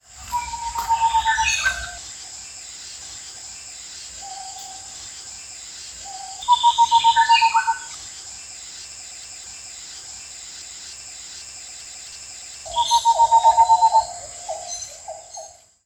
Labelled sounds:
Chestnut-winged Babbler (Cyanoderma erythropterum)
- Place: Sri Phang Nga National Park, Thailand
- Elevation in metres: 50
- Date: 2023-01-27 08:00